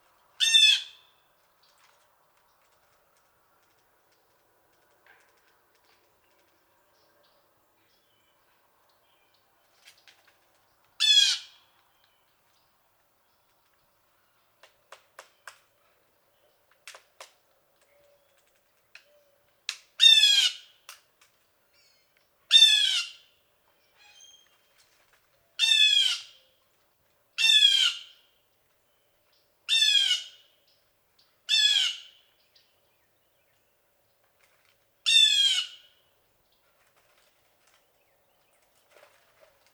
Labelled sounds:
Blue Jay (Cyanocitta cristata)